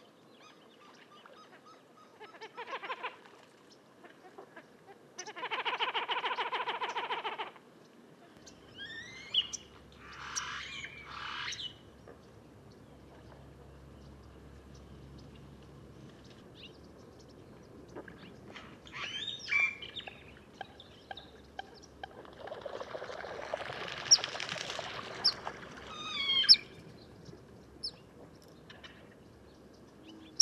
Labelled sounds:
American Coot (Fulica americana)
- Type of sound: call